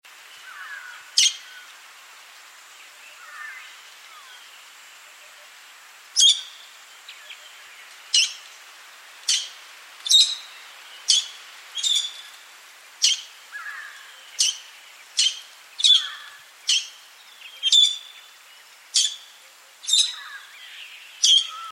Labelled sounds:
Rüppell's Parrot (Poicephalus rueppellii)
- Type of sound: call
- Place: Waterberg Park, Namibia
- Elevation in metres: 1500
- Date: 2009-11-23 7:28